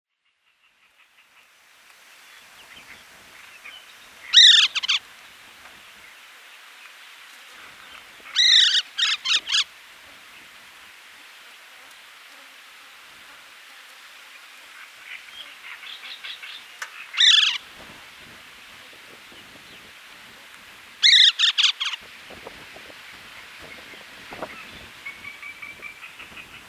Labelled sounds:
Pallid Harrier (Circus macrourus)
- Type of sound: call
- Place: Aqtubek, Akmola, Kazakhstan
- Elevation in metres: 300
- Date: 2013-06-12 10:00
- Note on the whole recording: Female calling towards male, male responses once (high call). EDIT: Probably misidentified individual vs sound while recording. In literature and other recordings, males produce the whining trill, while females whistle more